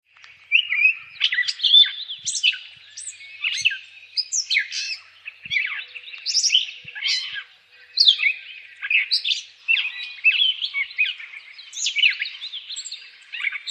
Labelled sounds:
Grey Catbird (Dumetella carolinensis)
- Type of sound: song
- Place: Longleaf Pine HP, SC, United States
- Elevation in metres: 80
- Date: 2006-05-13 10:30